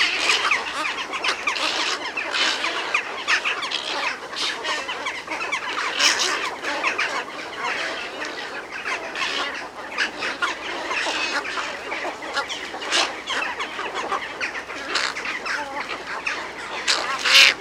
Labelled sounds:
Western Cattle Egret (Bubulcus ibis)